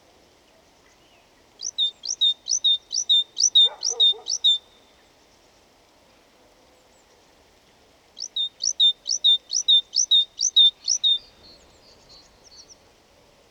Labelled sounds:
Great Tit (Parus major)
- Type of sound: song